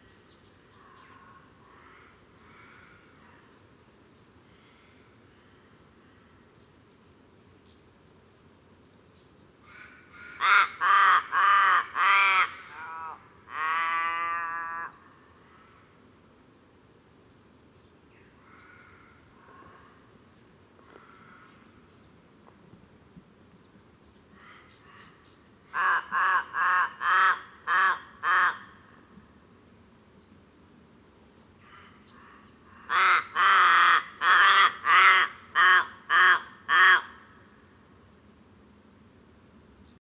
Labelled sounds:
Forest Raven (Corvus tasmanicus)
- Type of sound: call